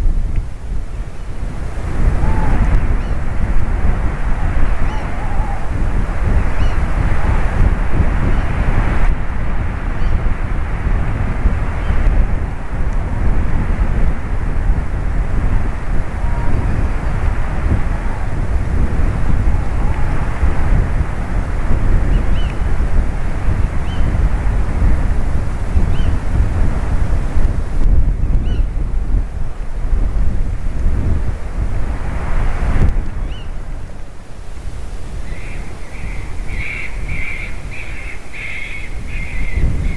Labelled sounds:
Tawny Owl (Strix aluco)